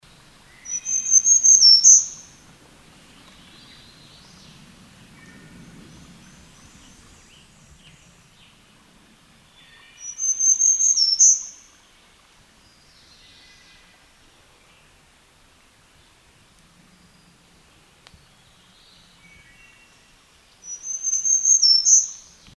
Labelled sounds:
Black-throated Green Warbler (Setophaga virens)
- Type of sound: song
- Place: Schoolhouse Gap Trail, Great Smoky Mountains National Park, Tennessee, United States
- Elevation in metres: 480
- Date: 2013-05-21 08:30